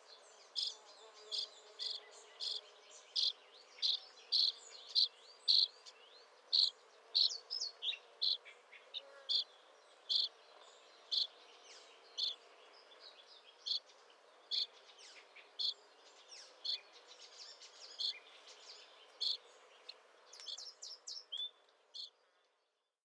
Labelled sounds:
Common Starling (Sturnus vulgaris)